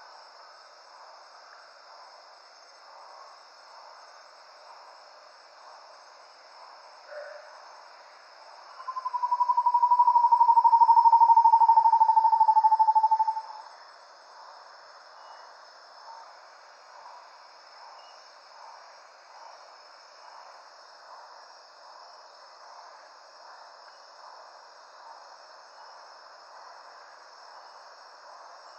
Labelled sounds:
Foothill Screech Owl (Megascops roraimae)
- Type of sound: song